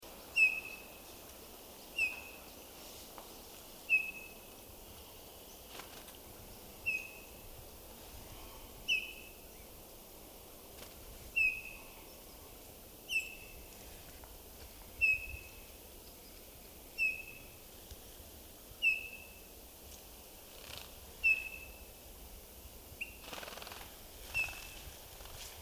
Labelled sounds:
Eurasian Bullfinch (Pyrrhula pyrrhula)
- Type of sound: call
- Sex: female
- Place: Hosbjor, Ringsaker, County of Hedmark, Norway
- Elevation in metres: 470
- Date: 2012-09-18